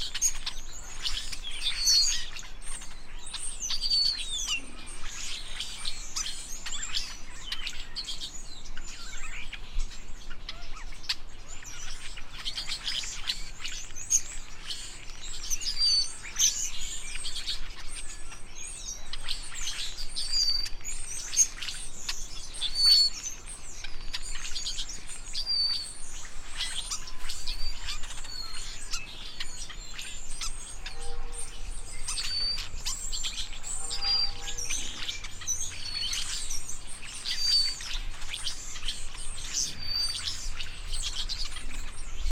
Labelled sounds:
Brewer's Blackbird (Euphagus cyanocephalus)